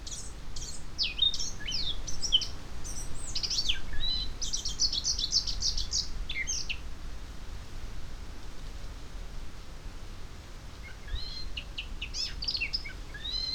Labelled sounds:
Eurasian Blackcap (Sylvia atricapilla)